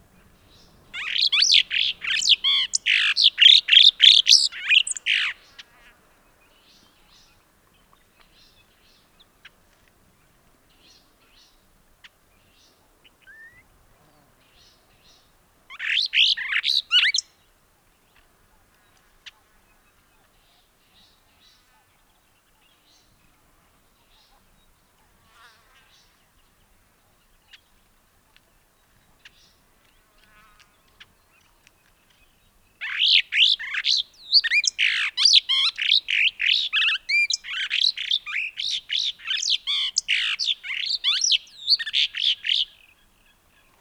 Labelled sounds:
Shelley's Starling (Lamprotornis shelleyi)
- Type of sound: song